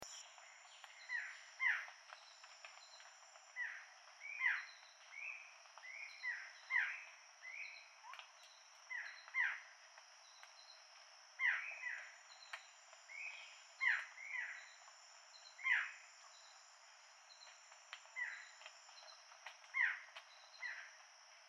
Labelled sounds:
Mouse-colored Antshrike (Thamnophilus murinus)
- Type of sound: call
- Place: Montagne des chevaux - Roura, French Guiana
- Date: 2010-06-13 07:28